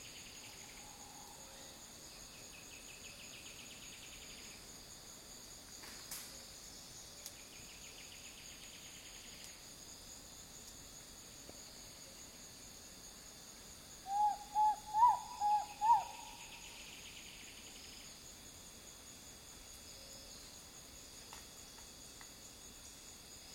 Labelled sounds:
Spotted Antpitta (Hylopezus macularius)
- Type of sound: song